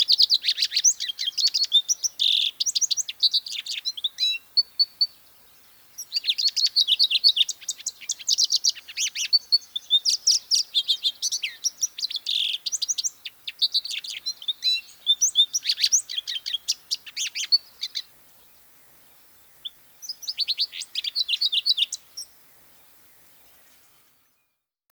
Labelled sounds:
Lawrence's Goldfinch (Spinus lawrencei)
- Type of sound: song